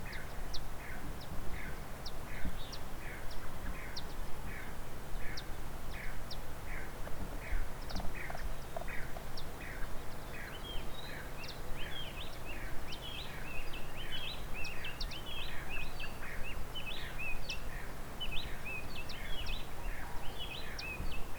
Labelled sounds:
Tawny-breasted Tinamou (Nothocercus julius)
- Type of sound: song
- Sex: male
- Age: adult
- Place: Reserva Guaquira, Vereda Pueblo Nuevo, Ubaque, Cundinamarca, Colombia
- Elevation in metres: 2800
- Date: 2020-01-06 06:00
- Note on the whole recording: Male heard distant calling from high andean forest surely, from the ground. Recording distance was 80 meters or more, my guess. I amplified a little the cut